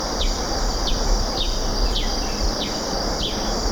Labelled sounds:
Northern Grey-headed Sparrow (Passer griseus)
- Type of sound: call
- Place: Fajara Golf Course, Gambia
- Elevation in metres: 10
- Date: 1995-11-18